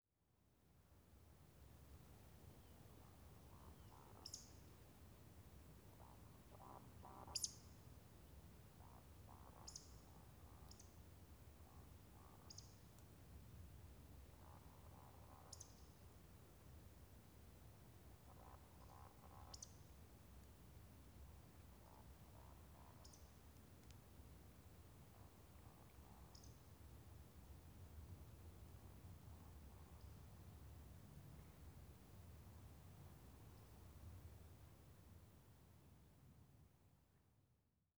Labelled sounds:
Eurasian Woodcock (Scolopax rusticola)
- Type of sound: song
- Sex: male
- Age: adult
- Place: Naturpark Stromberg-Heuchelberg, Baden-Württemberg, Germany
- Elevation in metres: 300
- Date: 2023-05-01 21:23
- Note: Roding area of Eurasian Woodcock Scolopax rusticola in mixed forest. Recording starts with distant approach of singing Woodcock. Extract of .wav-version of XC801262. Beobachtungspunkt 19952/2